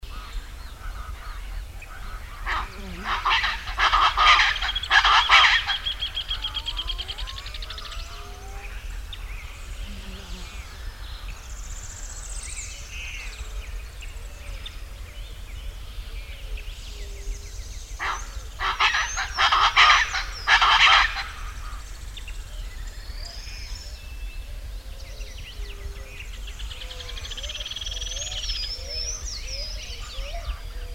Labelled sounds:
Chaco Chachalaca (Ortalis canicollis)
- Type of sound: chorus
- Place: Santiago del Estero: Destacamento El Guayacán, PN Copo, Argentina
- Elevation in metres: 180
- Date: 2021-11-15 06:47